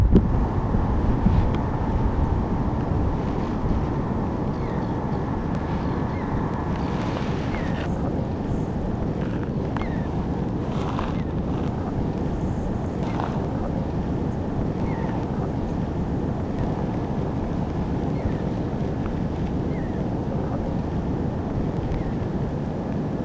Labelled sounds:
Mountain Bluebird (Sialia currucoides)
- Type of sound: flight call
- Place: Griffith Park (near Los Angeles), Los Angeles County, California, United States
- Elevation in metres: 300
- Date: 2023-11-12 09:00
- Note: being mobbed by Red-tailed Hawk